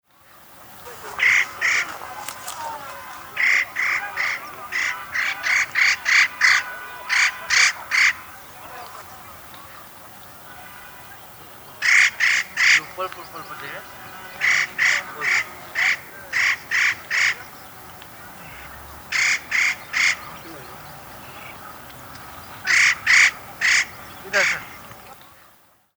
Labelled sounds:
Spotted Nutcracker (Nucifraga caryocatactes)
- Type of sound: call
- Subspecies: macella
- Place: Chelela, Paro, Bhutan
- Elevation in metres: 3900
- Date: 2018-06-09 13:30